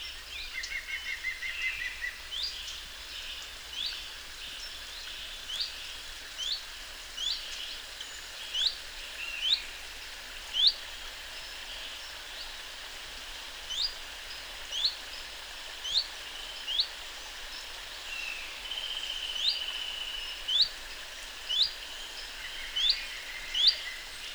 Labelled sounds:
Common Chiffchaff (Phylloscopus collybita)
- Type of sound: call
- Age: adult
- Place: Galez, Hautes-Pyrénées, Occitanie, France
- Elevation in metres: 460
- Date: 2020-04-06 05:41